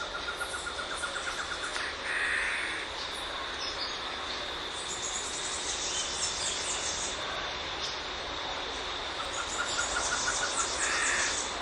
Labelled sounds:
Barred Antshrike (Thamnophilus doliatus)